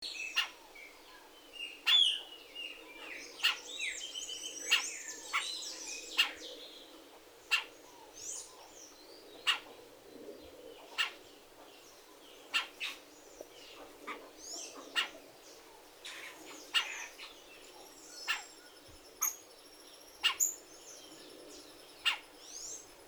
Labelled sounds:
Chopi Blackbird (Gnorimopsar chopi)
- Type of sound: call
- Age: adult, nestling
- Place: Brasilândia, Mato Grosso do Sul, Brazil
- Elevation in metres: 360
- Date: 2013-11-09 14:00
- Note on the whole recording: FCF0842 - Fonoteca Casa da Floresta